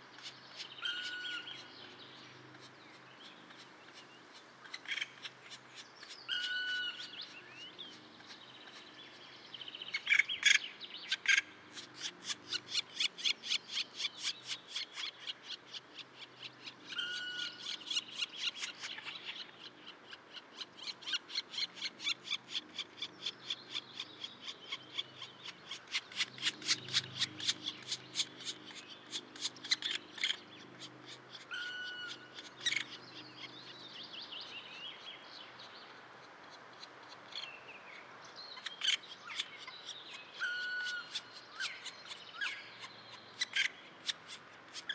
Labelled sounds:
Black Woodpecker (Dryocopus martius)